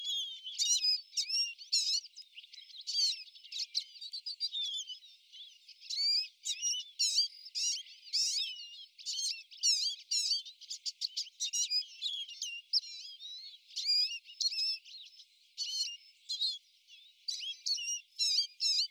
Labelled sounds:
Lesser Goldfinch (Spinus psaltria)
- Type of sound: song
- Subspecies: psaltria
- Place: Oaxaca, San Augustin Etla, terreno de Golf, Mexico
- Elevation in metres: 1700
- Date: 2020-06-08 10:00